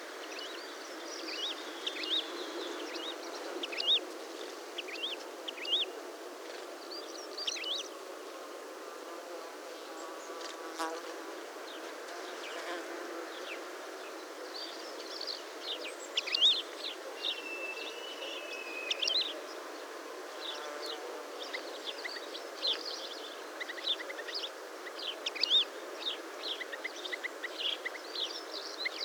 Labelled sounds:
Woodlark (Lullula arborea)
- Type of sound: flight call
- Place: Aghione, Haute-Corse, Corse, France
- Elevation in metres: 70
- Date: 2021-03-01 10:30